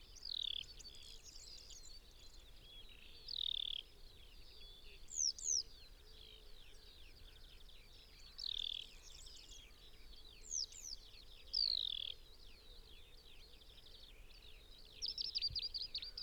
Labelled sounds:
Western Yellow Wagtail (Motacilla flava)
- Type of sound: call